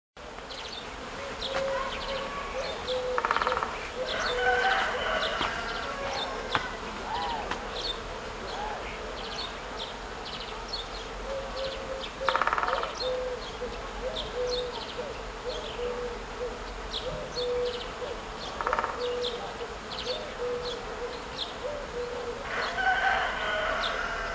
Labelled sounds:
Great Spotted Woodpecker (Dendrocopos major)
- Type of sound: drumming
- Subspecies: major
- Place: Toky, Pidvolochys'kyi district, Ternopil's'ka oblast, Ukraine
- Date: 2018-04-23 17:58